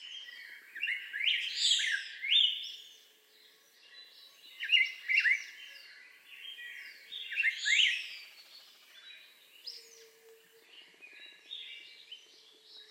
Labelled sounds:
Yellow Grosbeak (Pheucticus chrysopeplus)
- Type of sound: dawn song